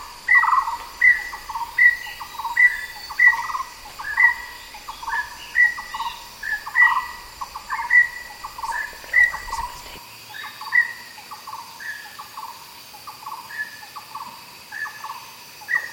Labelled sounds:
Blue-eared Barbet (Psilopogon duvaucelii)
- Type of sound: call
- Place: Bukit Tinggi, Bentong, Pahang, Malaysia
- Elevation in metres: 900
- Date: 2014-07-29 07:30